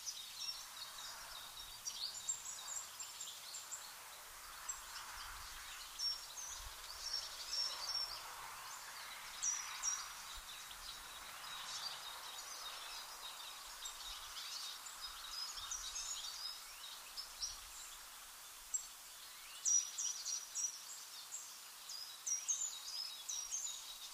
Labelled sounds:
Short-toed Treecreeper (Certhia brachydactyla)